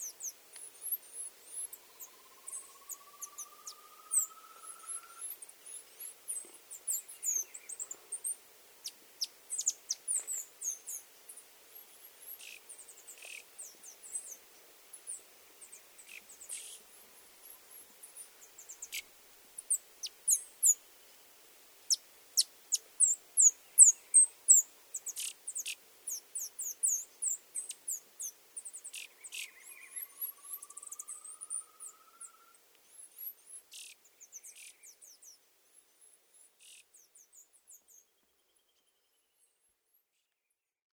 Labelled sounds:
Brassy-breasted Tanager (Tangara desmaresti)